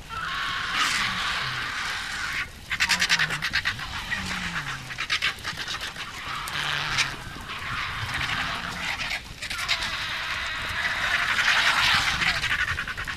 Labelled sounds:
Griffon Vulture (Gyps fulvus)
- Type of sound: call